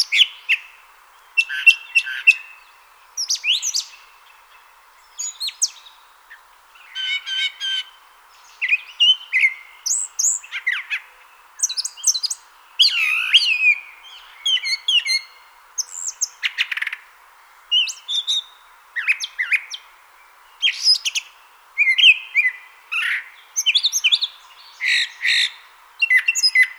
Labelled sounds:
Brown Thrasher (Toxostoma rufum)
- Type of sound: song